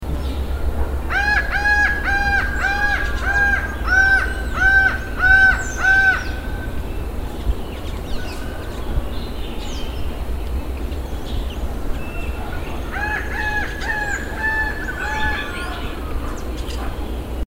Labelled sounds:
Laughing Falcon (Herpetotheres cachinnans)
- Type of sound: call
- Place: Três Lagoas, Mato Grosso do Sul, Brazil
- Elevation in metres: 320
- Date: 2011-09-13 07:00
- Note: FNJV 29576 - Casa da Floresta